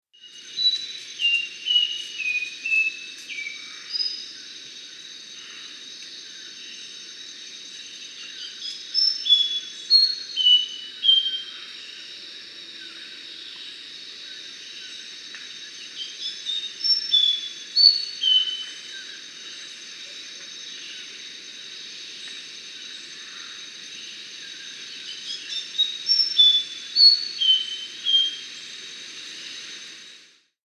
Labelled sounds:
Northern Nightingale-Wren (Microcerculus philomela)
- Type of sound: song
- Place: Las Heliconias Lodge, Alajuela, Costa Rica
- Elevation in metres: 800
- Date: 2010-03-26 08:20
- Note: (Background: Chestnut-mandibled Toucan)